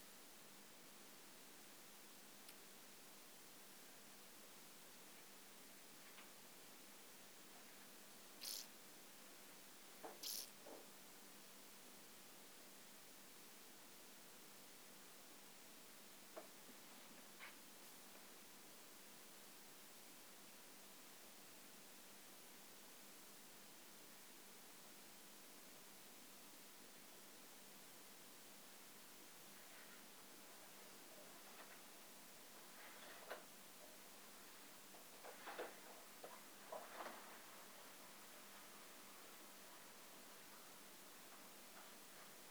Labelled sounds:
Field Grasshopper (Chorthippus brunneus)
- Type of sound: calling song